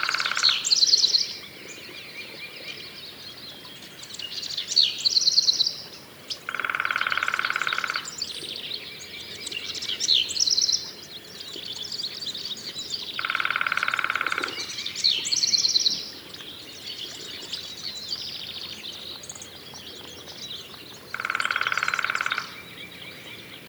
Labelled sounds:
Nuttall's Woodpecker (Dryobates nuttallii)